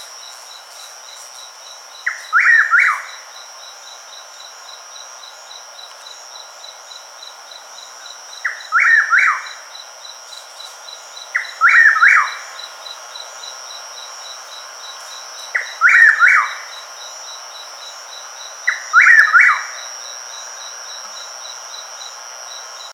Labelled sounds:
Chuck-will's-widow (Antrostomus carolinensis)
- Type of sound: song